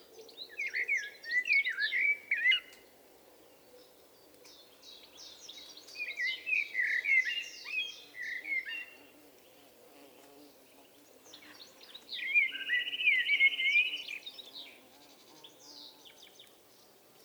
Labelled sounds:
Common Blackbird (Turdus merula)
- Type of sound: song